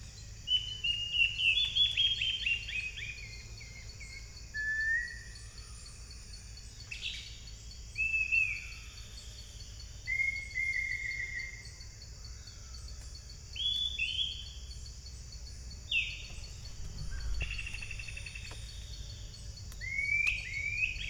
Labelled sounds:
Lawrence's Thrush (Turdus lawrencii)
- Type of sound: song